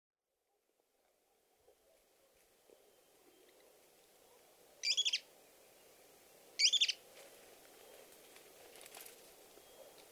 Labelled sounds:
Serra do Mar Tyrannulet (Phylloscartes difficilis)
- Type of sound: call
- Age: adult
- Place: Pico Caledônia, RJ, Brazil
- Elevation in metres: 1900
- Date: 2020-09-11 09:23